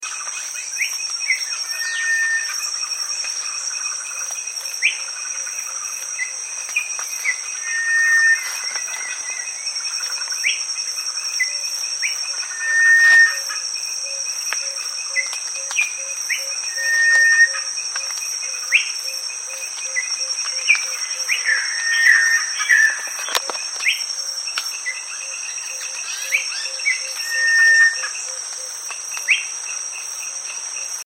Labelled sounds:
Brown Illadopsis (Illadopsis fulvescens)
- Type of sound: song
- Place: Kakum National Park, Ghana
- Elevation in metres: 170
- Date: 2014-02-25 10:00